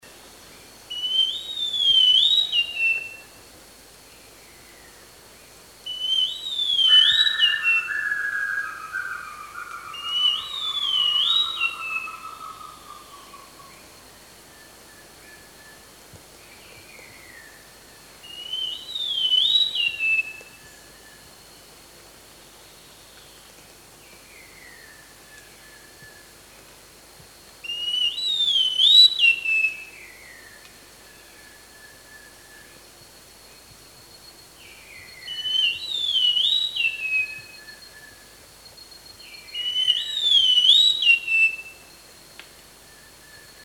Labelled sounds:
Foothill Schiffornis (Schiffornis aenea)
- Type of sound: song
- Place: Napo: km 11.6 Narupa-Loreto road, Ecuador
- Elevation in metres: 1350
- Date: 2004-07-10 08:00